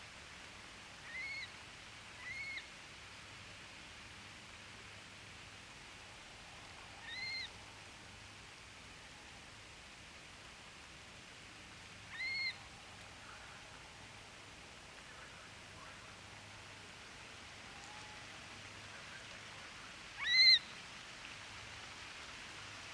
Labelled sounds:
Little Grebe (Tachybaptus ruficollis)
- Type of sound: nocturnal flight call
- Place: Le Val-Saint-Père, Manche, Normandie, France
- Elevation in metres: 10
- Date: 2022-06-10 01:30